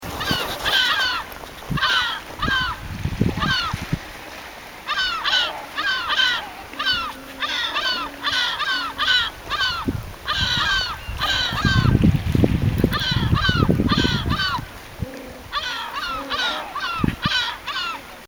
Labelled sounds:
Brown Skua (Stercorarius antarcticus)
- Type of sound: call
- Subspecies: lonnbergi
- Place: Cuverville Island, Antarctic Peninsula, Antarctica
- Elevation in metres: 0
- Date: 2012-01-25 11:30
- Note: Recorded on the edge of a Gentoo Penguin colony. Recorded with Canon Ixus 80 camera .avi file. Soundtrack stripped out with MPEG Streamclip to aiff file, normalized then converted to mp3. The avi files include one of these skuas flying past me